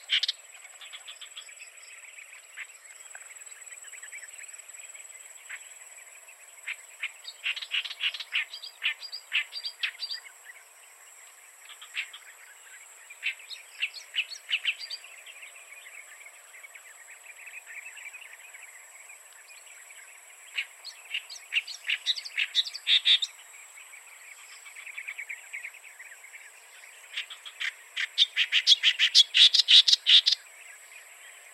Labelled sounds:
Clamorous Reed Warbler (Acrocephalus stentoreus)
- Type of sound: song